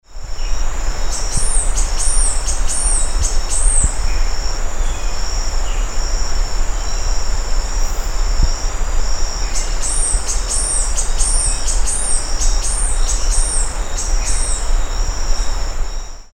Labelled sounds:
Black-and-gold Tanager (Bangsia melanochlamys)
- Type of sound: song?
- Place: Montezuma Peak Road, Pueblo Rico, Risaralda, W Andes - Tatama National Park, Colombia
- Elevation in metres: 1550
- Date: 2010-02-03 16:00